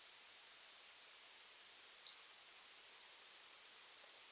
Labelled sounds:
Eurasian Woodcock (Scolopax rusticola)
- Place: Nyköping Municipality, Södermanlands län, Sweden
- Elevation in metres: 30
- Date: 2023-04-10 03:16